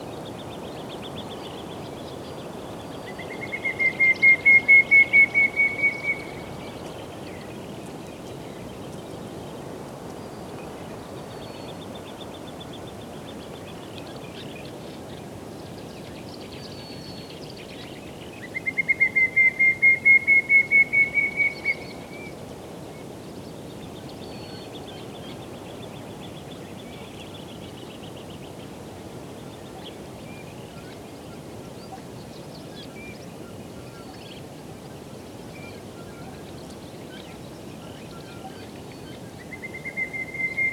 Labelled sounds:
Pallid Cuckoo (Cacomantis pallidus)
- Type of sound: song